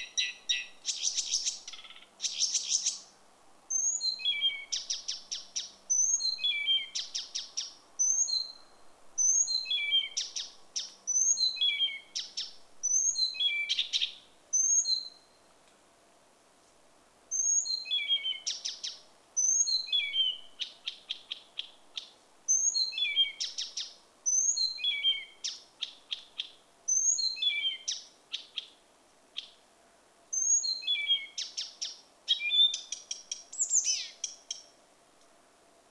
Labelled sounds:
Blyth's Reed Warbler (Acrocephalus dumetorum)